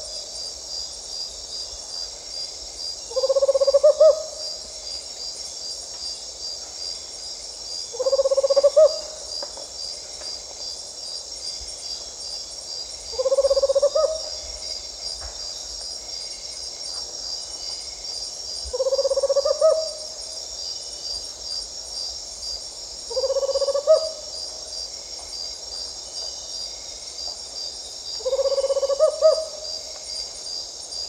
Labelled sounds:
Tropical Screech Owl (Megascops choliba)
- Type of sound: song